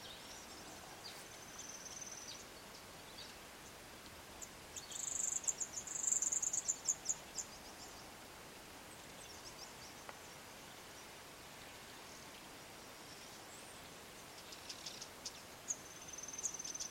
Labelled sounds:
Red-collared Widowbird (Euplectes ardens)
- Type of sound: call
- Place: Grahamstown, Western District, Eastern Cape, South Africa
- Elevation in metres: 420
- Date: 2017-02-04 04:30
- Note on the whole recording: A sound clip that I extracted from a movie clip that I took of a male Red-collared Widowbird calling from the top of a dead tree beside a stream in summer